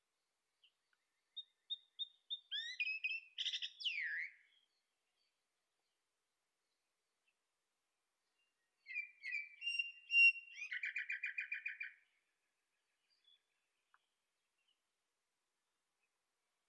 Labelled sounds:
Chinese Blackbird (Turdus mandarinus)
- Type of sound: song